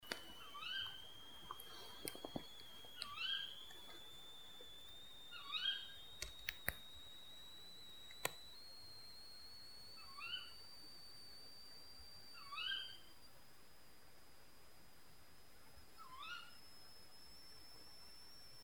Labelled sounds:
Tawny Owl (Strix aluco)
- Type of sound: call
- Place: Mikulov, Břeclav District, South Moravian Region, Czech Republic
- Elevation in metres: 300
- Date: 2016-10-16 04:00